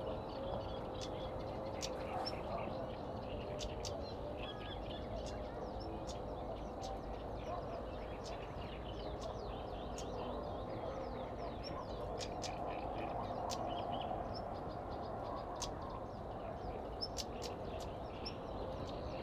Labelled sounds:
European Stonechat (Saxicola rubicola)
- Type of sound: call
- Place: Mykolaiv, Mykolaivs'kyi district, Lviv Oblast, Ukraine
- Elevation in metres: 280
- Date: 2023-05-22 20:30